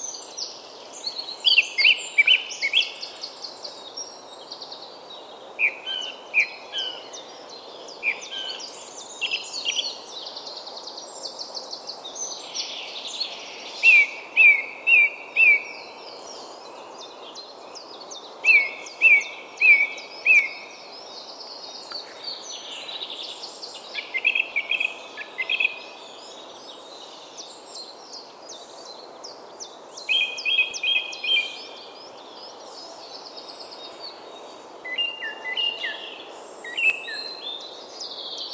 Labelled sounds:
Song Thrush (Turdus philomelos)
- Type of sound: song